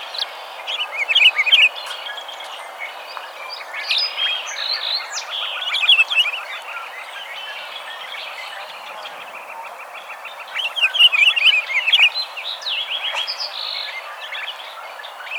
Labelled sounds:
Pine Grosbeak (Pinicola enucleator)